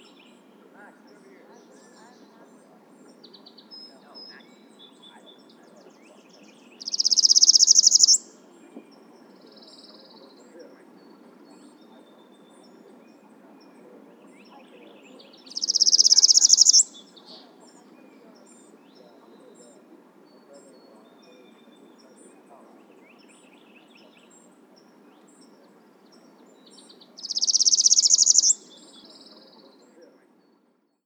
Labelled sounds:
Northern Parula (Setophaga americana)
- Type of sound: song